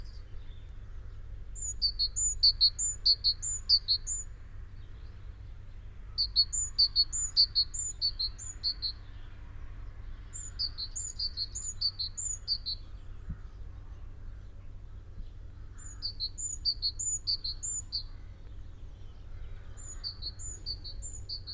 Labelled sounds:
Great Tit (Parus major)
- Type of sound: song
- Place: Ryedale District (near Helperthorpe), North Yorkshire, England, United Kingdom
- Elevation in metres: 80
- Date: 2015-02-10 08:58
- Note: Great tit song ... not filtered ... parabolic ... traffic noise